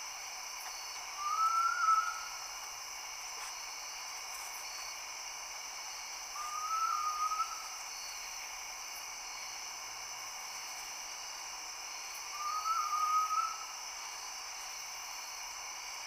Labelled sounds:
Eastern Screech Owl (Megascops asio)
- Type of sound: call